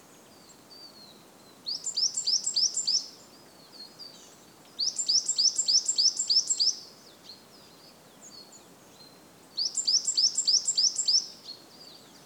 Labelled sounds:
Coal Tit (Periparus ater)
- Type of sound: song